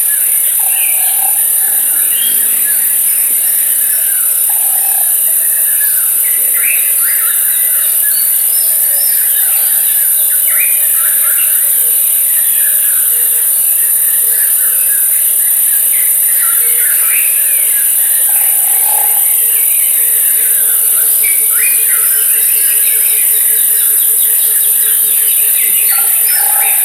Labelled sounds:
African Broadbill (Smithornis capensis)
- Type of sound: song